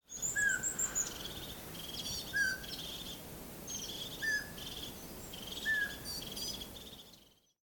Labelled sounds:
Eurasian Pygmy Owl (Glaucidium passerinum)
- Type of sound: song
- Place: Valle d'Aosta, Italy
- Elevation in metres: 1500
- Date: 2020-12-22 12:38